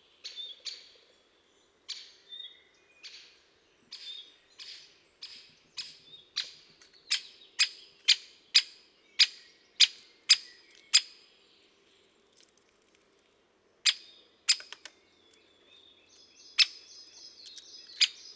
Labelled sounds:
Great Spotted Woodpecker (Dendrocopos major)
- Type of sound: call